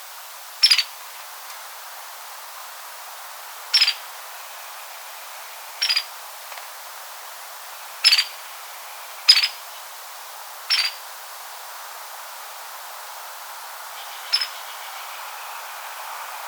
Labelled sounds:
White-headed Woodpecker (Leuconotopicus albolarvatus)
- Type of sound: call